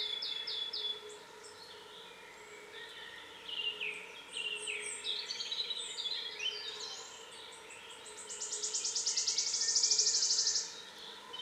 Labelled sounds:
Wood Warbler (Phylloscopus sibilatrix)
- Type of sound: song